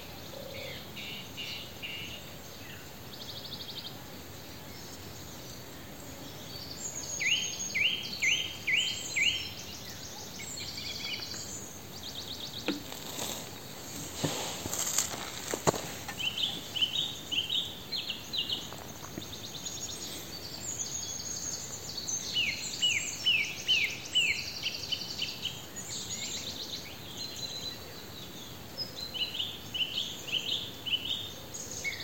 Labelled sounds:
Song Thrush (Turdus philomelos)
- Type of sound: song